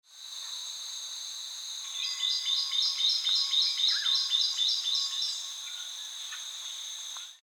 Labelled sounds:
Black-faced Prinia (Prinia melanops)
- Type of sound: song
- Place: Echuya Central Forest Reserve, Kabale, Western Region, Uganda
- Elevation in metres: 2400
- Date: 2015-02-25 07:53